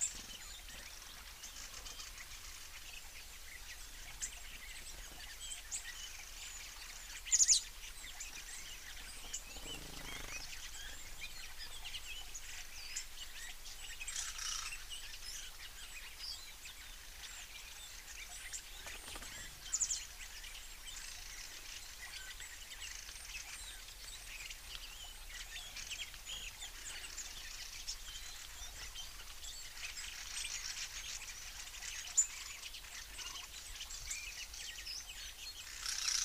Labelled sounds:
Mistle Thrush (Turdus viscivorus)